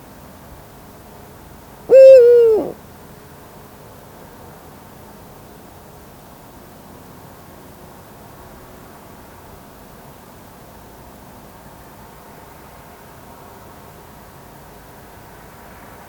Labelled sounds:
Eurasian Eagle-Owl (Bubo bubo)
- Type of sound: song
- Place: Besançon, Doubs, Bourgogne-Franche-Comté, France
- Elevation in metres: 300
- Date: 2020-11-26 00:00